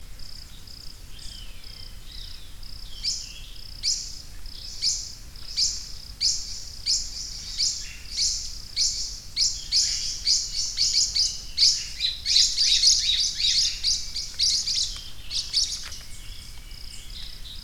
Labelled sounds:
Cobalt-rumped Parrotlet (Forpus xanthopterygius)
- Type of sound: call
- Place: Ubatuba - Folha Seca road, Sao Paulo, Brazil
- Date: 2004-07-23 10:45
- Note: ID certainty 80%. (Archiv. tape 322 side B track 8 seq. A)